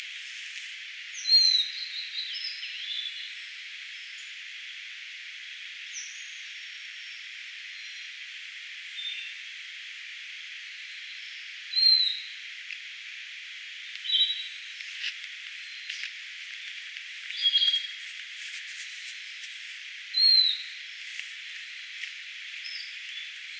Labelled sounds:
Hooded Antpitta (Grallaricula cucullata)
- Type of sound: song
- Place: Pereira, Risaralda el cedral, Colombia
- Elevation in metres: 2100
- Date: 2018-09-21 05:45